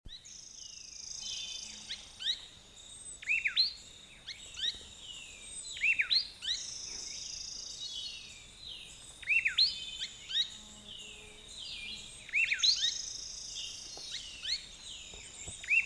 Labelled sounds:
Grey-breasted Wood Wren (Henicorhina leucophrys)
- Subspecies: leucophrys